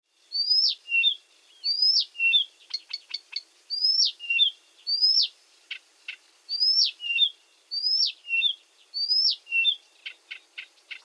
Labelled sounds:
Blyth's Reed Warbler (Acrocephalus dumetorum)
- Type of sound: song
- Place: Tysslingen, Örebro län, Sweden
- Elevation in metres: 40
- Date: 1979-06-16 00:00